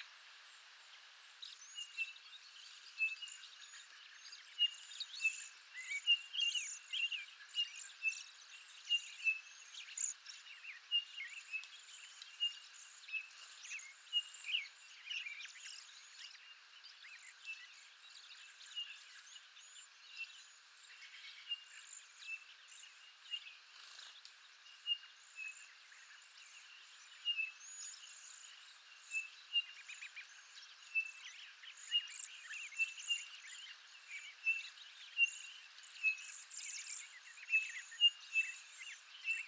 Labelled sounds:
Townsend's Solitaire (Myadestes townsendi)
- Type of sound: call